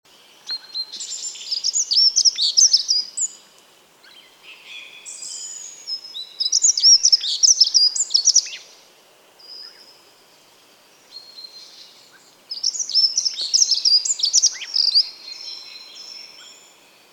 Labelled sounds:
Dunnock (Prunella modularis)
- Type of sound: song
- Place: Horsterwold, Zeewolde, Netherlands
- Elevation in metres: -5
- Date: 2009-02-28 8:00